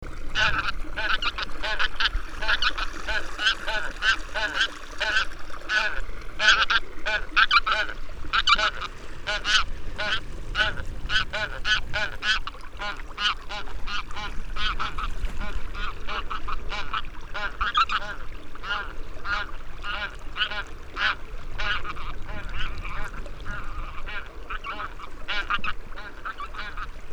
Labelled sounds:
Taiga Bean Goose (Anser fabalis)
- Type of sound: flight call
- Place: Berlevåg, Finnmark, Norway
- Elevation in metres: 240
- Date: 2004-06-18